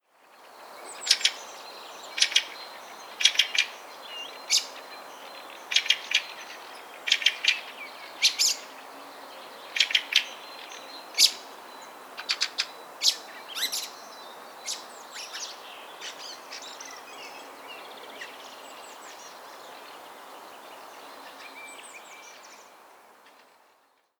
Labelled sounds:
Fieldfare (Turdus pilaris)
- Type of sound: call, song
- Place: Puotila, Helsinki, Uusimaa, Finland
- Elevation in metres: 0
- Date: 2020-04-21 07:30